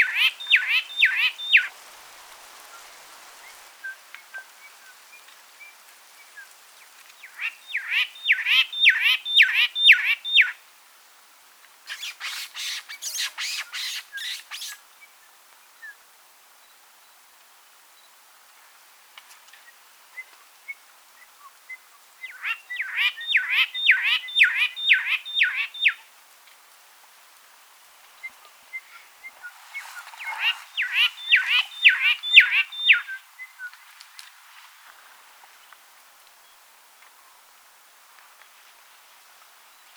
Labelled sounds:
Gilbert's Whistler (Pachycephala inornata)
- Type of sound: song